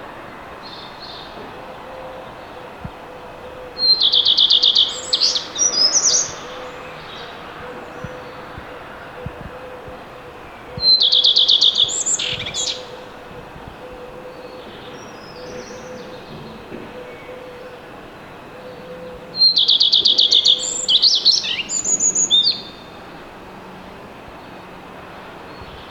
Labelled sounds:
Common Redstart (Phoenicurus phoenicurus)
- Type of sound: song